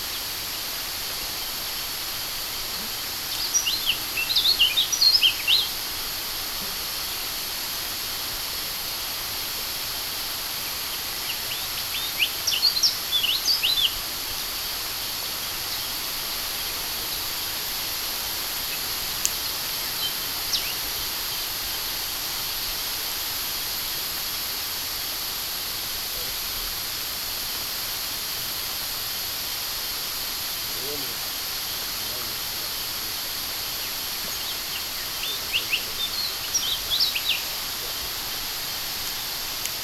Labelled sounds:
Oya Tabu White-eye (Zosterops crookshanki)
- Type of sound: song